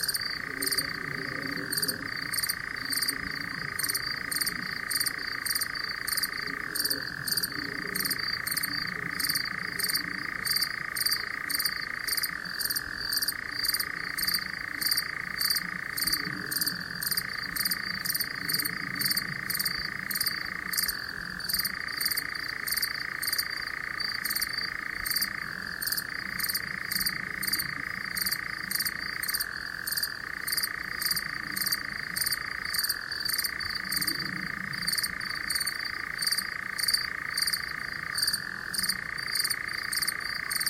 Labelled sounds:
European Nightjar (Caprimulgus europaeus)
- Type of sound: song